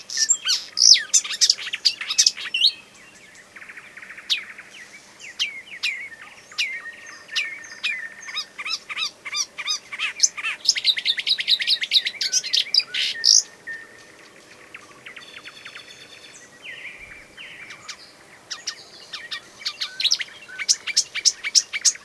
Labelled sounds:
Marsh Warbler (Acrocephalus palustris)
- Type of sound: song